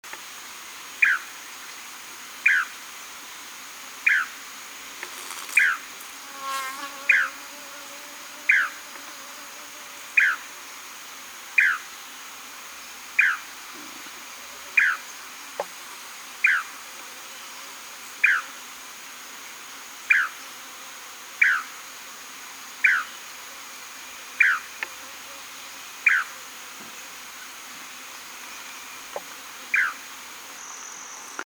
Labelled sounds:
Olivaceous Elaenia (Elaenia mesoleuca)
- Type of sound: call
- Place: Campos do Jordão, SP, Brazil
- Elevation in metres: 1700
- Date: 2002-04-02 14:55
- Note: Horto Florestal - in bushes in parkland